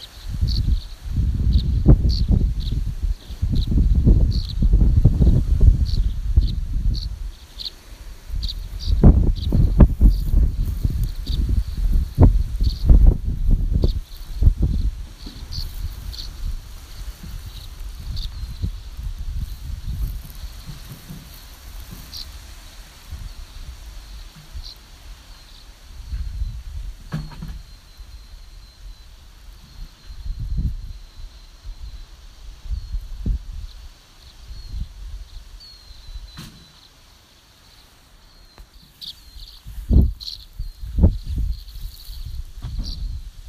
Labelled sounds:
Tree Swallow (Tachycineta bicolor)